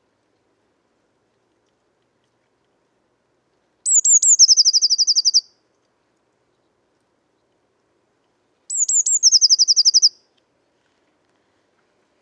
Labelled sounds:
Eurasian Blue Tit (Cyanistes caeruleus)
- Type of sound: song